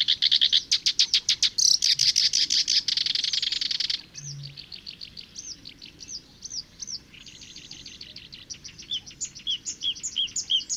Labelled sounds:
Black-browed Reed Warbler (Acrocephalus bistrigiceps)
- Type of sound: song